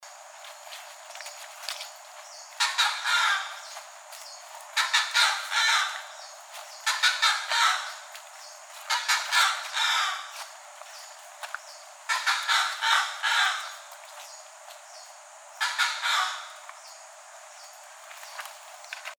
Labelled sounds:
Red-throated Caracara (Ibycter americanus)
- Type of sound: call
- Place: La Sonora-Piamonte, Cauca, Colombia
- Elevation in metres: 440
- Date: 2019-10-18 10:00